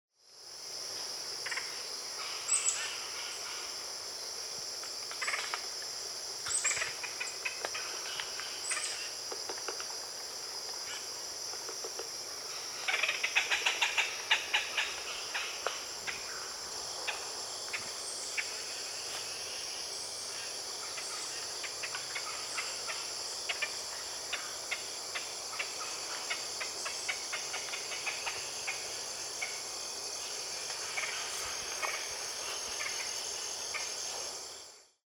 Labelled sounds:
Red-headed Woodpecker (Melanerpes erythrocephalus)
- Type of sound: call, flight call
- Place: Land Between the Lakes NRA, Kentucky, United States
- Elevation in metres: 190
- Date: 2014-10-08 11:30
- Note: flight at 0:12.5 Red-headed Woodpeckers were quite common in this small area